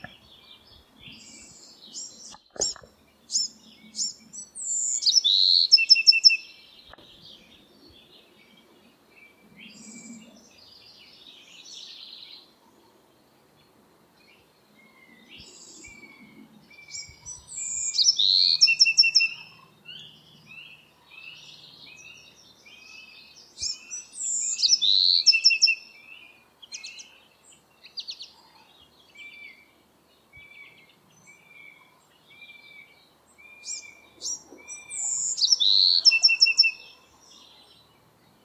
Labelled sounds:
Bewick's Wren (Thryomanes bewickii)
- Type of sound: song